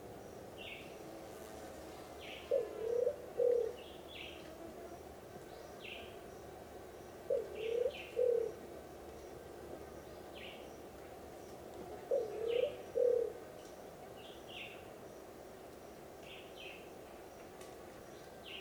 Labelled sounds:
White-crowned Pigeon (Patagioenas leucocephala)
- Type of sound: song